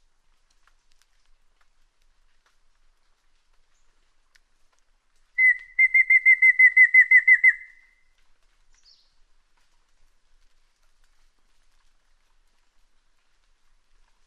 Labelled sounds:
Mayan Antthrush (Formicarius moniliger)
- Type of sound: song